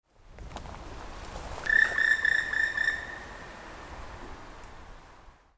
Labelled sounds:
Black Woodpecker (Dryocopus martius)
- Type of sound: flight call
- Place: Sopron, Sopron–Fertődi, Gyõr-Moson-Sopron, Hungary
- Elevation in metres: 400
- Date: 2014-09-28 14:30